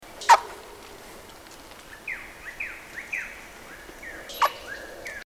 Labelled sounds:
Palawan Peacock-Pheasant (Polyplectron napoleonis)
- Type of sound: call
- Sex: male
- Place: Palawan; St. Paul's Park, Philippines
- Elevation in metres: 5
- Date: 2010-04-22